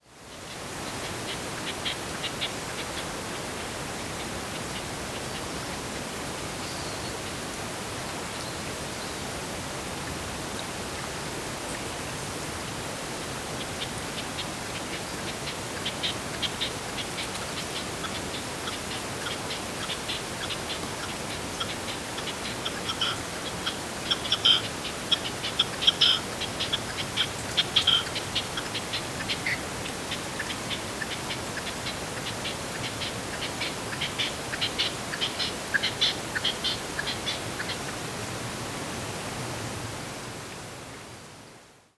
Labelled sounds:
Red-legged Partridge (Alectoris rufa)
- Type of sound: song
- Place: Azinhal, Castro Marim, Faro, Portugal
- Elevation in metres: 50
- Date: 2020-02-11 16:58